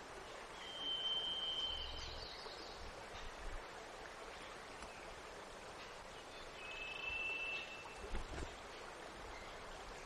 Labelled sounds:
Varied Thrush (Ixoreus naevius)
- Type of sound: song